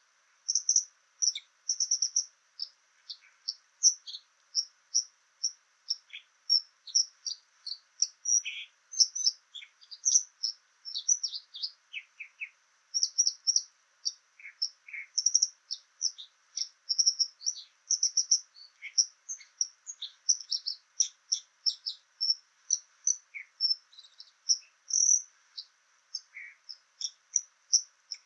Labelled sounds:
White-throated Dipper (Cinclus cinclus)
- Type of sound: song